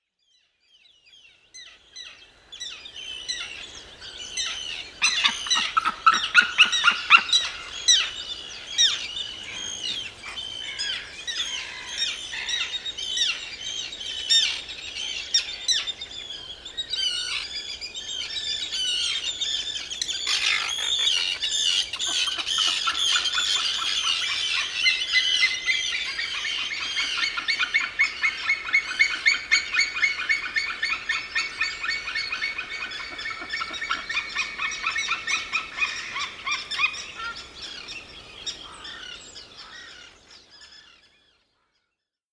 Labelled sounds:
White-tailed Eagle (Haliaeetus albicilla)
- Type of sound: call
- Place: Fårskäret, Nordmaling Municipality, Västerbottens län, Sweden
- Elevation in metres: 0
- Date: 2021-05-15 04:30